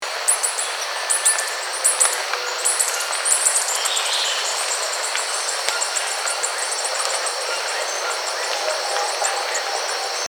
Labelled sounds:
Opal-rumped Tanager (Tangara velia)
- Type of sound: call
- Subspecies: iridina
- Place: Yasuní Research Station, Parque Nacional Yasuní, Orellana, Ecuador
- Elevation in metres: 280
- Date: 2008-01-06 07:30